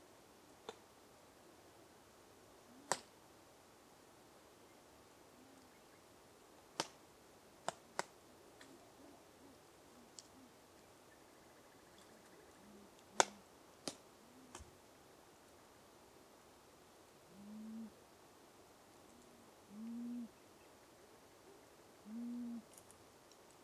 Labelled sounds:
Long-eared Owl (Asio otus)
- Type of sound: call
- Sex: male
- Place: Chassey, Côte-d'Or, Bourgogne-Franche-Comté, France
- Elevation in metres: 340
- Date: 2023-04-10 01:24
- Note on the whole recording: Long enough recording to appreciate the time between each call